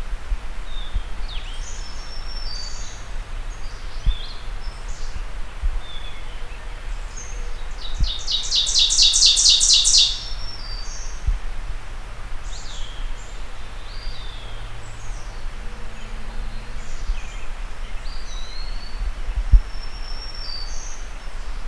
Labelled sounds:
Ovenbird (Seiurus aurocapilla)
- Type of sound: song